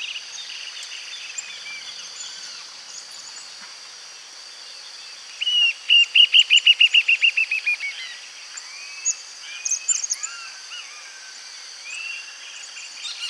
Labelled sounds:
Narrow-billed Woodcreeper (Lepidocolaptes angustirostris)
- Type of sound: song